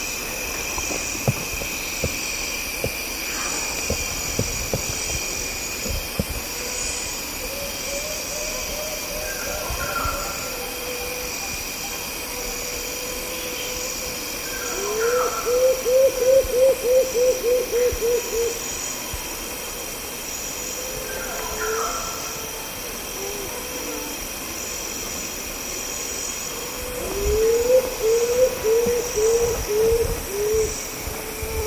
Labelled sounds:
Orange-bellied Fruit Dove (Ptilinopus iozonus)
- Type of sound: song